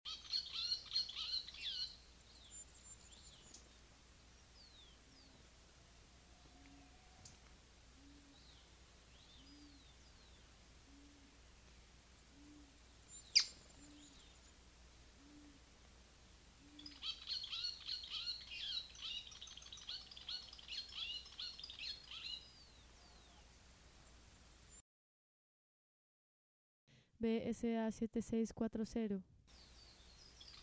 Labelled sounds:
Scarlet-bellied Mountain Tanager (Anisognathus igniventris)
- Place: La Cristalina, Colombia
- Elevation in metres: 3100
- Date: 2002-02-21